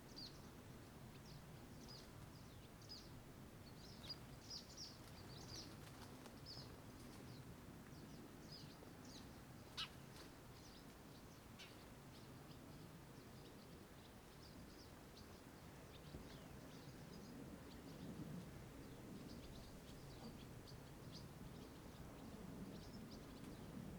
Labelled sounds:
Barn Swallow (Hirundo rustica)
- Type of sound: call